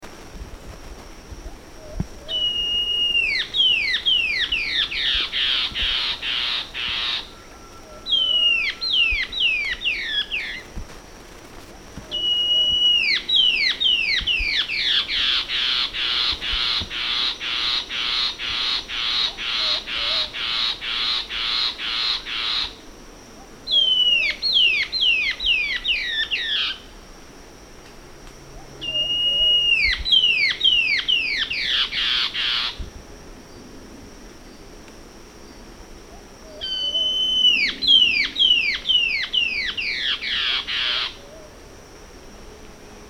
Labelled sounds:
White-breasted Antbird (Rhegmatorhina hoffmannsi)
- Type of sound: song
- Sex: male
- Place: Chupinguaia, Rondônia, Brazil
- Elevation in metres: 340
- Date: 2014-03-15 07:00